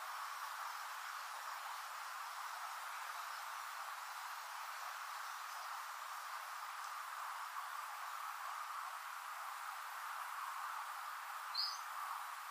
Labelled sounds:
Common Chiffchaff (Phylloscopus collybita)
- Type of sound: call